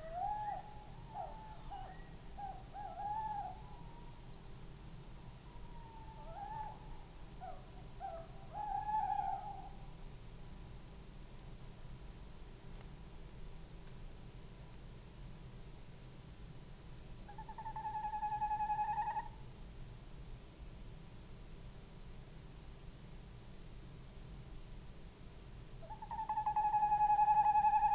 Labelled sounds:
Tawny Owl (Strix aluco)